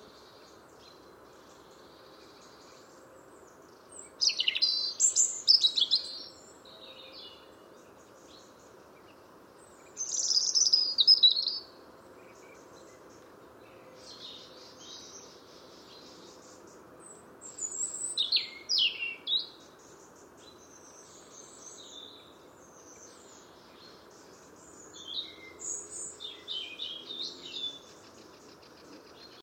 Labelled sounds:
European Robin (Erithacus rubecula)
- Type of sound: song